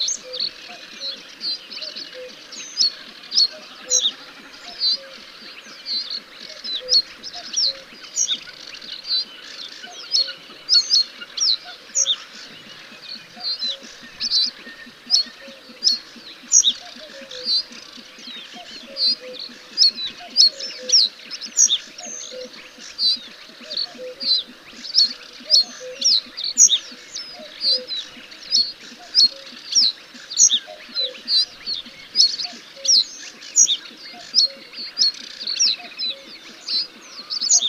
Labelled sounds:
Common Reed Bunting (Emberiza schoeniclus)